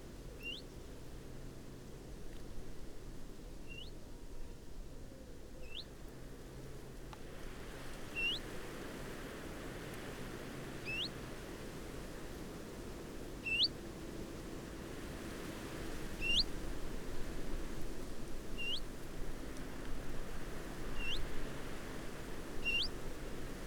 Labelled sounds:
Willow Warbler (Phylloscopus trochilus)
- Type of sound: call